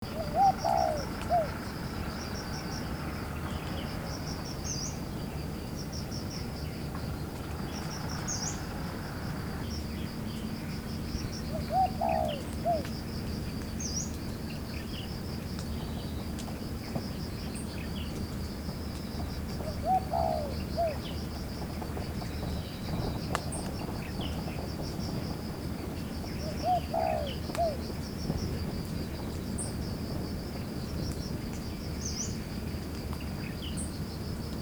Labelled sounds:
Spotted Dove (Spilopelia chinensis)
- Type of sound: song
- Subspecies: chinensis
- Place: “ Near Cixi” Hangzhou Bay Wetlands Centre, China
- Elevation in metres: 5
- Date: 2010-10-11 10:00